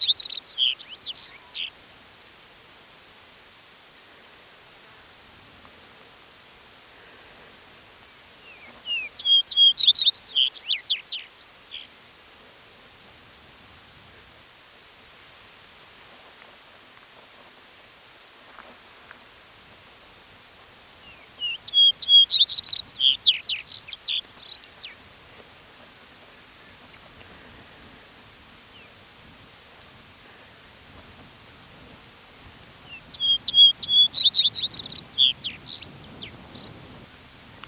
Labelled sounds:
Vesper Sparrow (Pooecetes gramineus)
- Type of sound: song